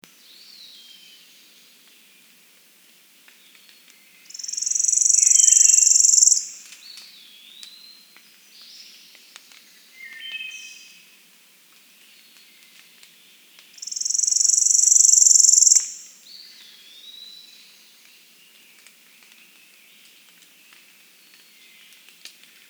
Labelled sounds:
Worm-eating Warbler (Helmitheros vermivorum)
- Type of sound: song
- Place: Timber Crest Rd, Nashville, Brown County, Indiana, United States
- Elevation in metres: 240
- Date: 2017-07-05 07:29
- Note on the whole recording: Now that much larger files are supported, the extended cut can be found at XC480398